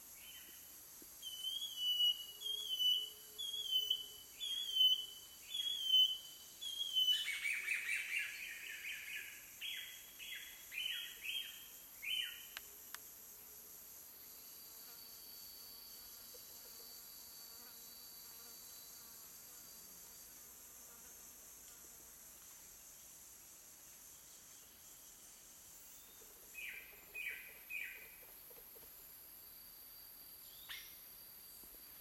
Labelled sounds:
Speckled Mourner (Laniocera rufescens)
- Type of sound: song
- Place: Limbo Plot, Pipeline Road, Panama
- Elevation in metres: 160
- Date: 2021-05-04 12:00
- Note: Perched 4m away and 3m high. Flight call given at 0:30. Uploaded as a separate record as well